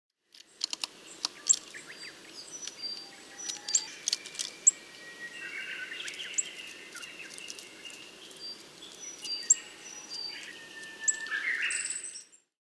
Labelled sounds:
Eurasian Treecreeper (Certhia familiaris)
- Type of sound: call
- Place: Oketo Lake forest, Hokkaido, Japan
- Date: 2015-06-02 9:00
- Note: soft calls while feeding